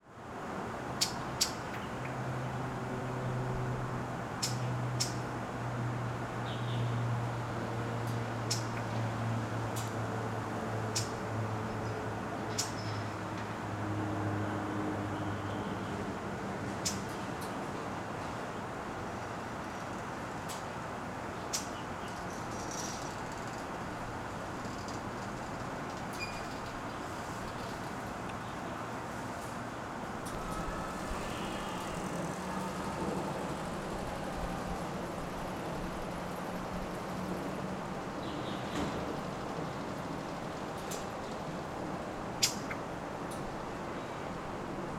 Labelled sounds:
Pale Thrush (Turdus pallidus)
- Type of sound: alarm call
- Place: Taiwan (near Taipei), Taipei City, Taiwan
- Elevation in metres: 10
- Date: 2013-01-18 10:17
- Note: The "tze!" alarm call between 2,500-9,000Hz that can be given continuously, and some bubbling calls (also probably alarm call) in between. Bird sighted when calling